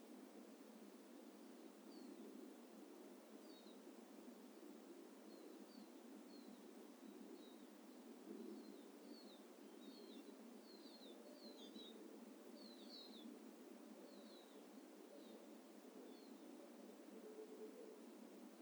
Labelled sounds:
Eurasian Siskin (Spinus spinus)
- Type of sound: call, flight call
- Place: Bobingen / Schwettinger -in Bayern, Germany
- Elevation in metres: 516
- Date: 2020-11-08